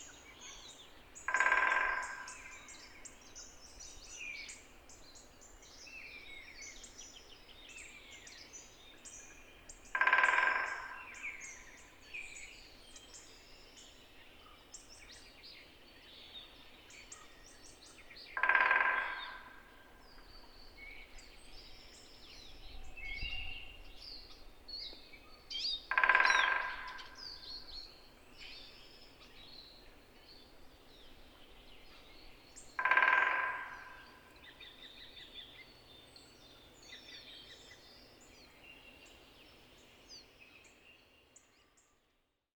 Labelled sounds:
Great Spotted Woodpecker (Dendrocopos major)
- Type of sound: drumming